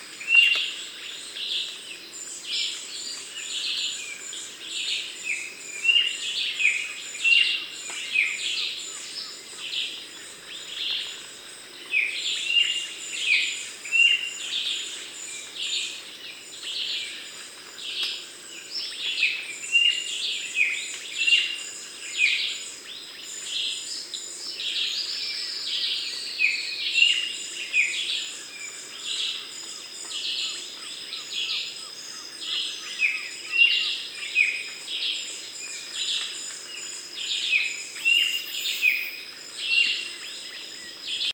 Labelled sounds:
Red-crowned Ant Tanager (Habia rubica)
- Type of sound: song